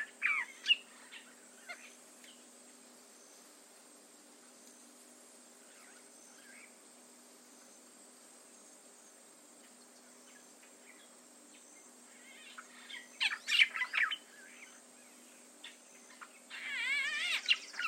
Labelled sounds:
Greater Blue-eared Starling (Lamprotornis chalybaeus)
- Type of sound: song